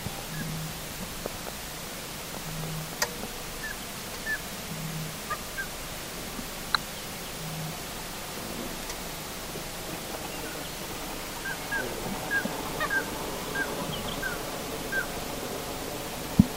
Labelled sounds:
Common Scoter (Melanitta nigra)
- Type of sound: alarm call, call, flight call, nocturnal flight call
- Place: Grystaviken, Enköping, Uppsala län, Sweden
- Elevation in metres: 0
- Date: 2020-05-03 02:59
- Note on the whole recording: Group of birds clearly heard flying over. Best heard 00:11 *Manually calculated